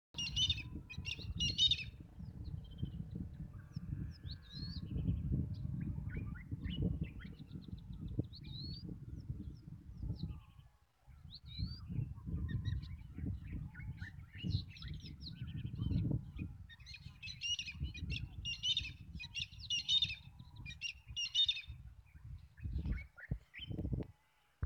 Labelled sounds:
Shelley's Francolin (Scleroptila shelleyi)
- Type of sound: song
- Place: kwakilusu, oloitoktok, Kenya
- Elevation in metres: 1400
- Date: 2017-11-16 17:06
- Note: the same bird in XC393450,Habitat:open scrubland